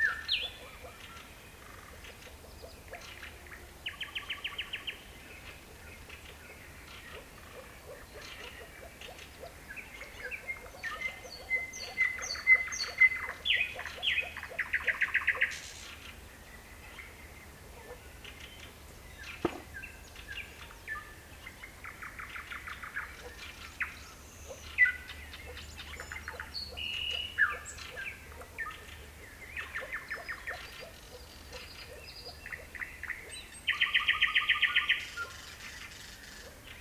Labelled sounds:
Thrush Nightingale (Luscinia luscinia)